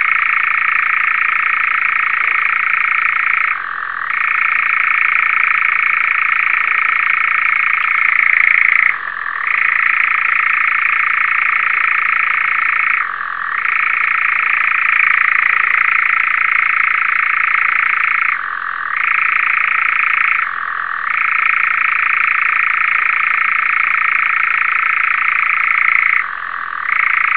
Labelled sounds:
European Nightjar (Caprimulgus europaeus)
- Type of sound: song